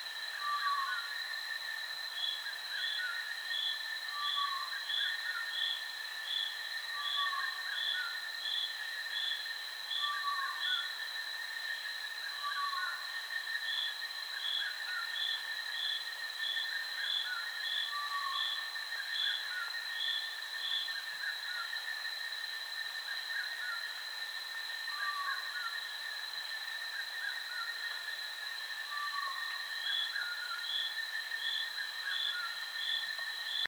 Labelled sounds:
Red-chested Owlet (Glaucidium tephronotum)
- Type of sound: call